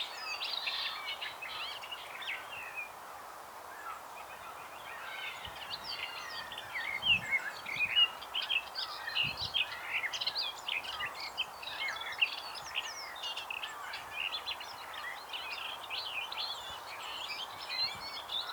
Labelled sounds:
Garden Warbler (Sylvia borin)